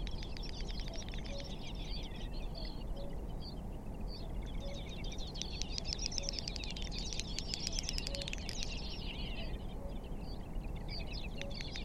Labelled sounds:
Great Snipe (Gallinago media)